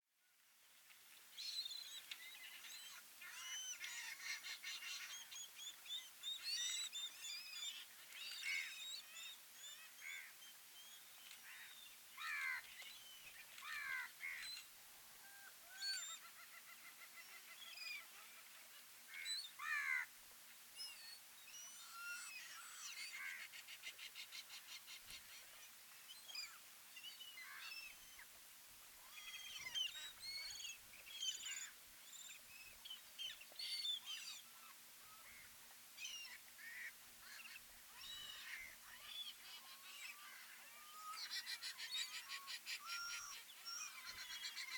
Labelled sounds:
White-eyed Gull (Ichthyaetus leucophthalmus)
- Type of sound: call
- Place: Jazan-North Corniche Park, Saudi Arabia
- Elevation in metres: 0
- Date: 2022-08-20 12:00